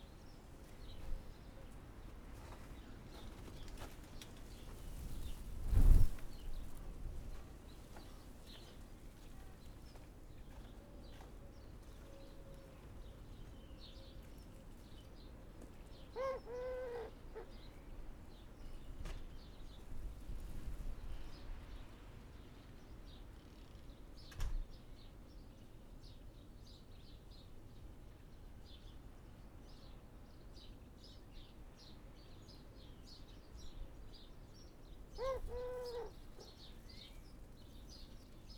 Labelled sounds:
Eurasian Collared Dove (Streptopelia decaocto)